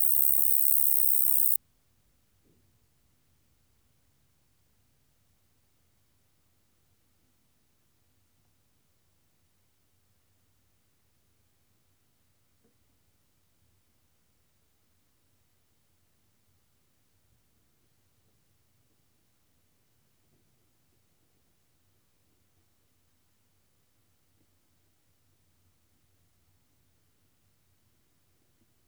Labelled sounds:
Roesel’s Bush-cricket (Roeseliana roeselii)
- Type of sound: calling song